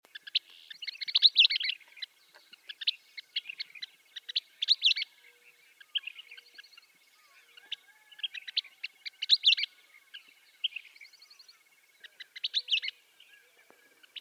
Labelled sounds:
Western Kingbird (Tyrannus verticalis)
- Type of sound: dawn song
- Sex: male
- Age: adult
- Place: Leslie Canyon National Wildlife Refuge, Cochise County, Arizona, United States
- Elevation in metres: 1400
- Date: 2020-06-01 04:27
- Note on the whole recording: interval shortened at 0:12; dawn song from low 2 m mesquites